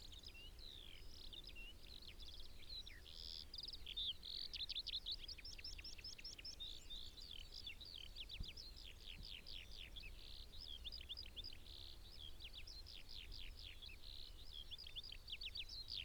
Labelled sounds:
Eurasian Skylark (Alauda arvensis)
- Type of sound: song